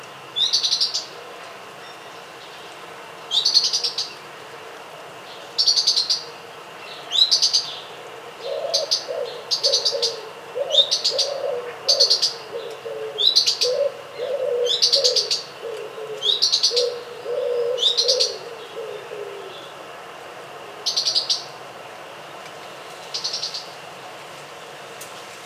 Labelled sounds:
Common Redstart (Phoenicurus phoenicurus)
- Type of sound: alarm call
- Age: adult
- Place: Montpellier, Hérault, Occitanie, France
- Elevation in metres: 40
- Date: 2023-07-25 07:07